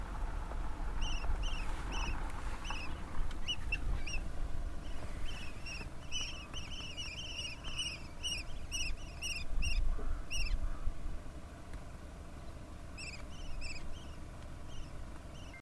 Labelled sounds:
Ground Woodpecker (Geocolaptes olivaceus)
- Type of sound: call
- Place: Central Karoo DC, Central Karoo DC, Western Cape, South Africa
- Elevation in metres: 1600
- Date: 2017-04-01 07:00